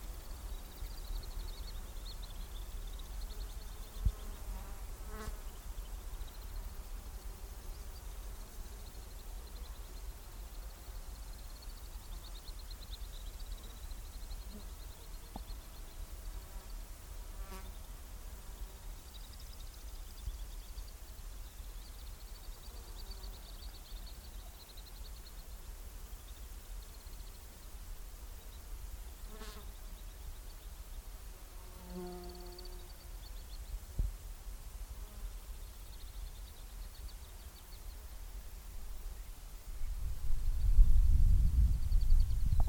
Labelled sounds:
Alpine Swift (Tachymarptis melba)
- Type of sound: flight call